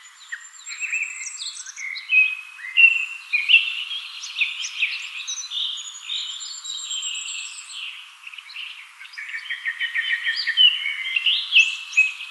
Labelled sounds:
Common Firecrest (Regulus ignicapilla)
- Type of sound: call